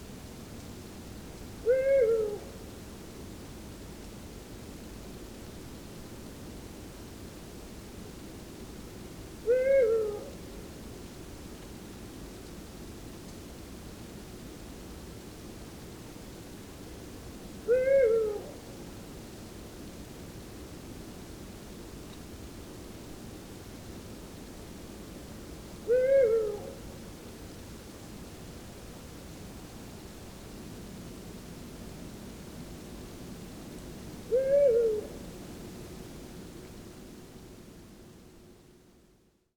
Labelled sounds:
Eurasian Eagle-Owl (Bubo bubo)
- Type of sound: song